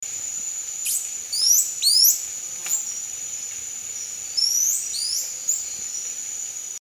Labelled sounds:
Hook-billed Hermit (Glaucis dohrnii)
- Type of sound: flight call
- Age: adult
- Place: Uruçuca, Uruçuca, Bahia, Brazil
- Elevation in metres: 150
- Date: 2021-01-22 08:00